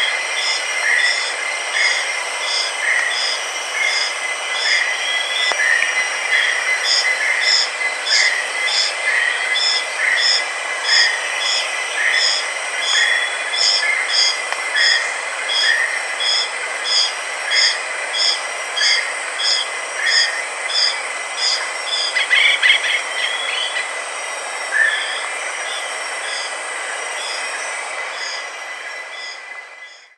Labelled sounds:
Hairy-backed Bulbul (Tricholestes criniger)
- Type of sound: begging call